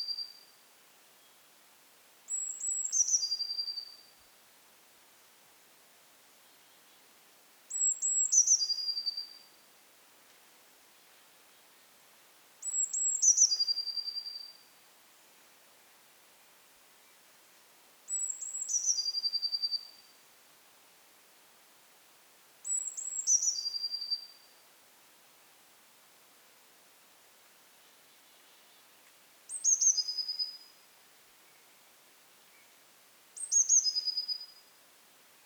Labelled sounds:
Eurasian Blue Tit (Cyanistes caeruleus)
- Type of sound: song